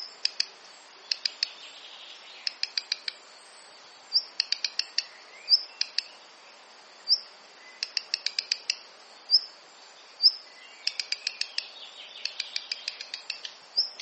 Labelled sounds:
Black Redstart (Phoenicurus ochruros)
- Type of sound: call